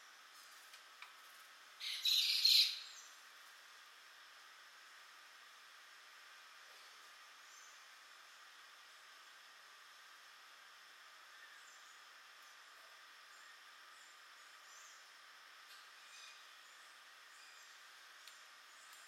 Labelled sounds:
Social Flycatcher (Myiozetetes similis)
- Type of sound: song